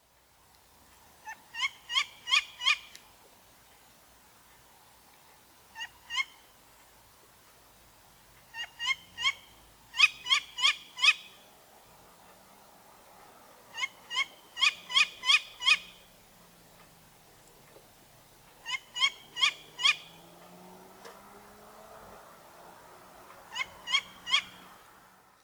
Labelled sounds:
Tawny Owl (Strix aluco)
- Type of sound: alarm call
- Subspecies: aluco
- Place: Divonne-les-Bains, Ain, France
- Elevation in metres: 460
- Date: 2014-06-18 23:00
- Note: Presumably a type of alarm call? One or two young were calling in the distance